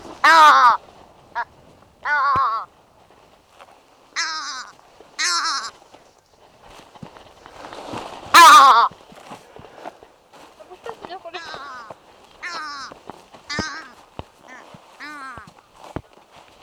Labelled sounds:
Great Skua (Stercorarius skua)
- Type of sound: alarm call
- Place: Eastern Region, Iceland
- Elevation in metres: 10
- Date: 2018-08-02 20:00